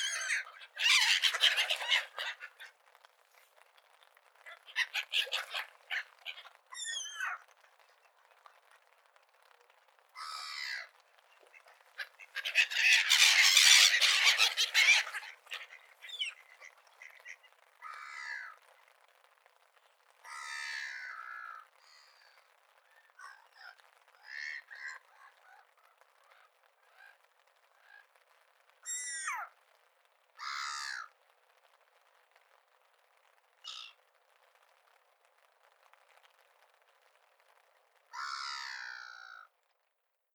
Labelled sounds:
Black-headed Gull (Chroicocephalus ridibundus)
- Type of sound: call